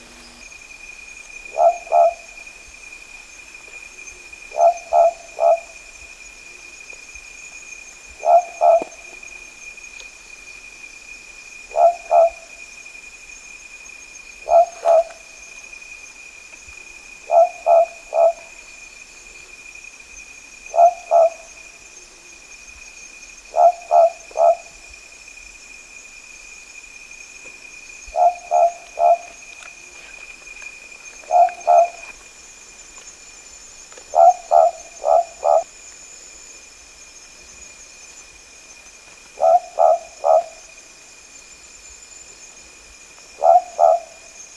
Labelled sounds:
Australian Boobook (Ninox boobook)